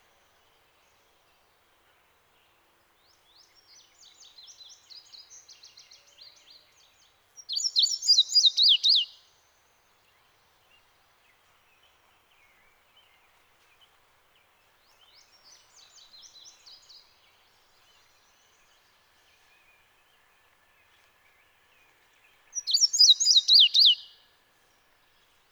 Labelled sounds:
Indigo Bunting (Passerina cyanea)
- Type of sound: song